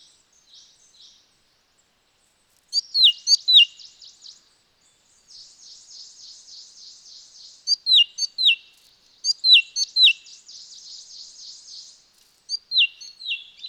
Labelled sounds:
Rufous-naped Tit (Periparus rufonuchalis)
- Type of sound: call